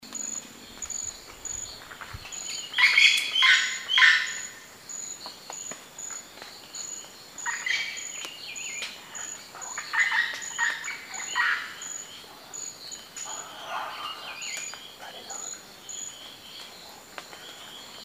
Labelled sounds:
Orange-winged Amazon (Amazona amazonica)
- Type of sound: song
- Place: Belterra, PA - Bacia 236, Brazil
- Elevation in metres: 236
- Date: 2010-11-22 6:25